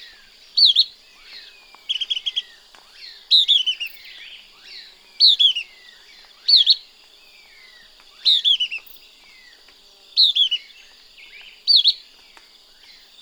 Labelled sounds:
Grey-breasted Flycatcher (Lathrotriccus griseipectus)
- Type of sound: dawn song